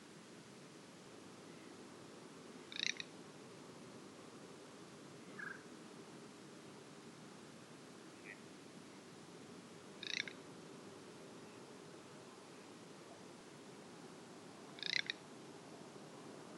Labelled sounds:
Garganey (Spatula querquedula)
- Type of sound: nocturnal flight call